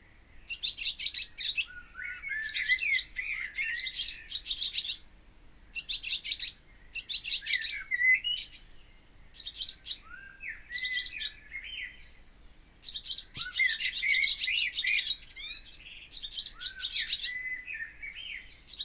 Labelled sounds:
Barn Swallow (Hirundo rustica)
- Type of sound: song